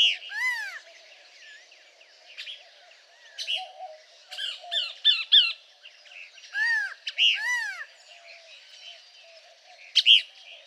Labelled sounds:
Cassin's Kingbird (Tyrannus vociferans)
- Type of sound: call